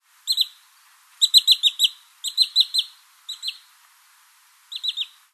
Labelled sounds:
Wood Sandpiper (Tringa glareola)
- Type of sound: alarm call, flight call
- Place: Viellenave-d'Arthez, Pyrénées-Atlantiques, Aquitaine, France
- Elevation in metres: 150
- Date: 2013-09-01 10:30
- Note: Alert call while flying away